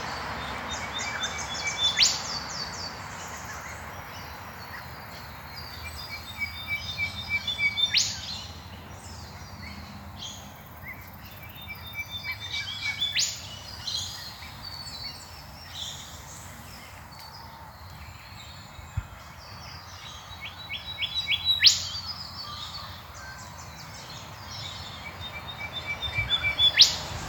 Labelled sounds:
Australian Golden Whistler (Pachycephala pectoralis)
- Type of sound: song
- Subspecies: pectoralis
- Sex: male
- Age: adult
- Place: Aspley, Brisbane City, Queensland, Australia
- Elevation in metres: 30
- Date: 2020-06-21 09:08